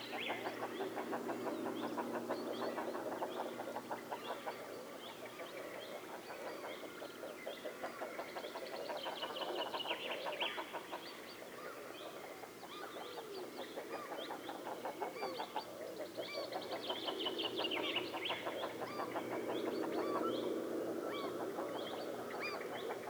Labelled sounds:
Common Eider (Somateria mollissima)
- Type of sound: call